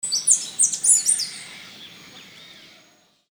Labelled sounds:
Bicolored Conebill (Conirostrum bicolor)
- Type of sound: canto
- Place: Hotel Estalagem, Porto Seguro-BA, Bahia, Brazil
- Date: 2017-12-07 05:20
- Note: habitat:Manguezal; recorder:Sony PCM-M10; microphone:Sennheiser ME-066; volume setting:6.; weather:Ensolarado